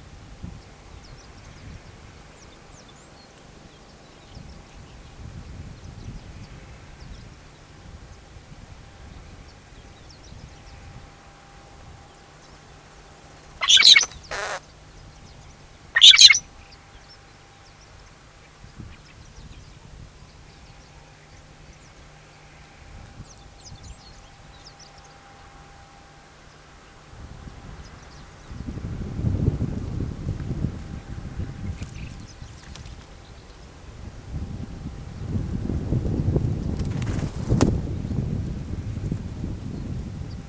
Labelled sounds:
Chinese Grey Shrike (Lanius sphenocercus)
- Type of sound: call